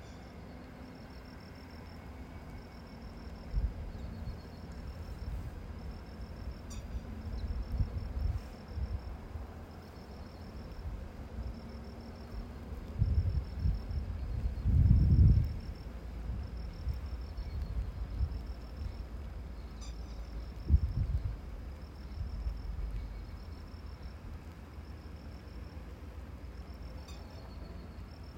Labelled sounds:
Grey-headed Lapwing (Vanellus cinereus)
- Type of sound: call